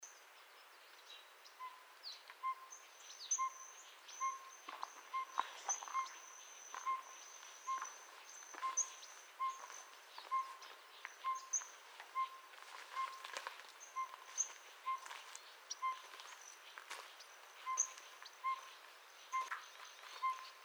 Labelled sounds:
Northern Pygmy Owl (Glaucidium californicum)
- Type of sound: song
- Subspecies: pinicola
- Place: Heliograph Peak, Pinaleno Mtns, Graham County, Arizona, United States
- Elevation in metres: 2700
- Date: 2015-06-04 06:35
- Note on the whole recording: 2nd recording, delayed response to playback; probably the same bird as recorded at dawn this morning nearby (natural); species/subspecies uncertain: Phillips et al. 1964 map these mountains as "gnoma?"; to me this sounds more like pinicola/californicum, but I am not expert. This area is a biogeographic mix